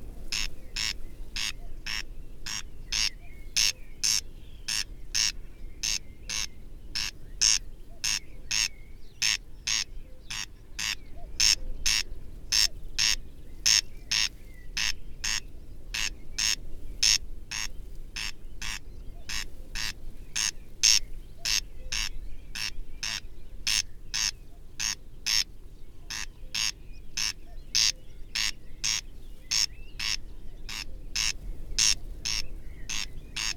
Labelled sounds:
Corn Crake (Crex crex)
- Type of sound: song